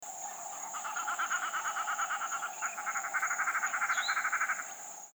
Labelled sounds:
Green Wood Hoopoe (Phoeniculus purpureus)
- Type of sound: call
- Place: Foret de Tambacounda Nord, Senegal
- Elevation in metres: 30
- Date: 2017-11-09 05:30